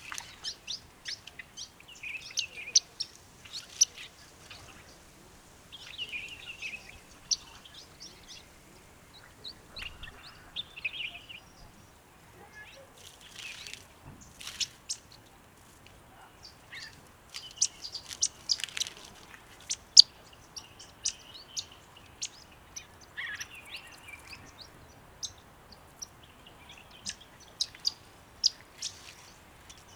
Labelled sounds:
African Silverbill (Euodice cantans)
- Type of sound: call